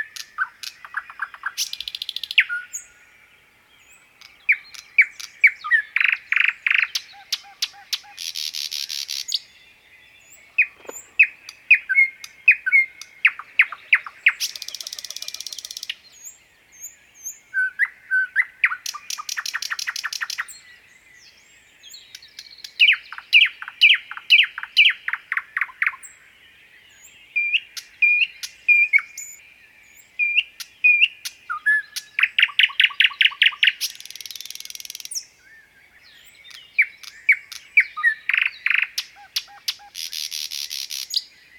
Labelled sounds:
Thrush Nightingale (Luscinia luscinia)
- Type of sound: song